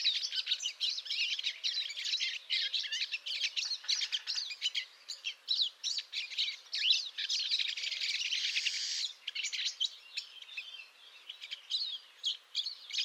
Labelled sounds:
Pine Siskin (Spinus pinus)